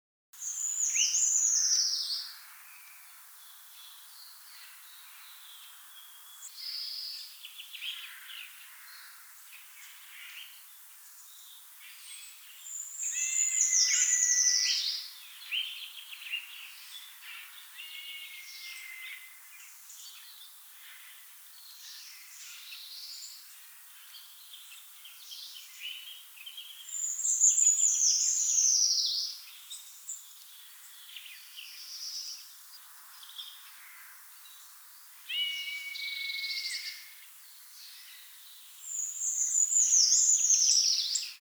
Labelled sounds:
Eurasian Treecreeper (Certhia familiaris)
- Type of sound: song
- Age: adult
- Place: Waldrand, Feldmark Nord, Hagenheim/Hofstetten, Landsberg am Lech, Oberbayern, Bayern, Germany
- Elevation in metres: 700
- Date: 2020-04-02 10:06
- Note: Intervals shorted